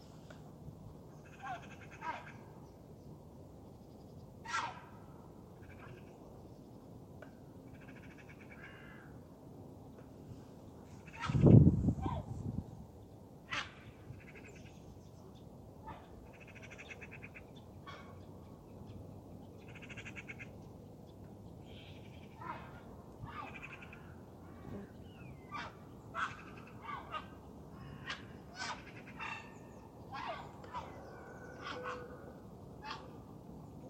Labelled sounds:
Grey Heron (Ardea cinerea)